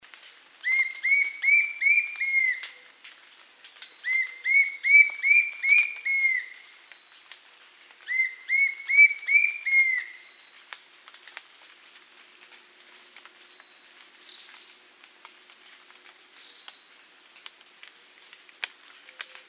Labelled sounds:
Citron-bellied Attila (Attila citriniventris)
- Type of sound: song
- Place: Allpahuayo-Mishana Reserve, Loreto, Peru
- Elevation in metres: 130
- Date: 2013-12-31 07:30
- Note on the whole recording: Response to playback (without changing perches) from an individual (same as in XC163565) perched about 7-10m up in taller varillal trees around edge of short chamizal area. Light drip